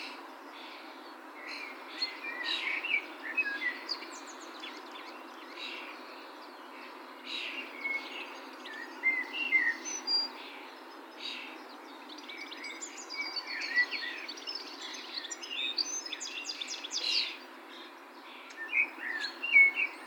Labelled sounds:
Common Blackbird (Turdus merula)